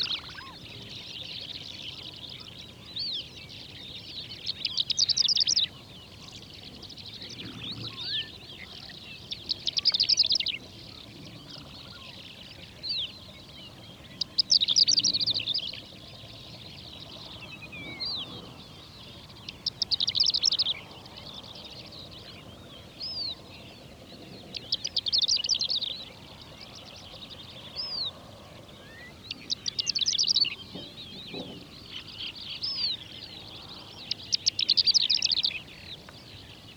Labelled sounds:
Black-bellied Sandgrouse (Pterocles orientalis)
- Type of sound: flight call